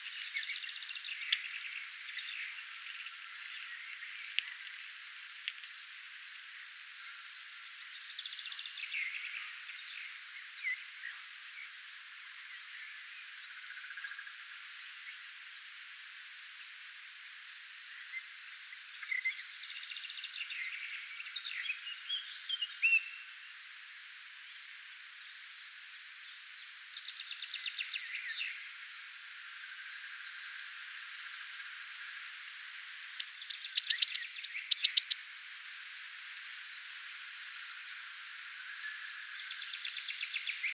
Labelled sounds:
Great Tit (Parus major)
- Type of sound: call